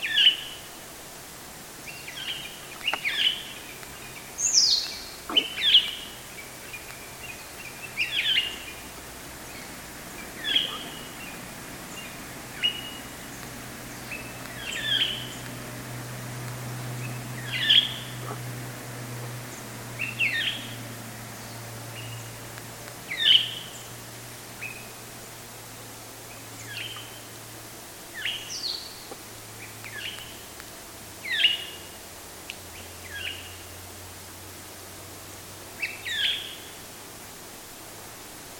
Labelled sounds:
Tenerife Blue Chaffinch (Fringilla teydea)
- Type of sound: call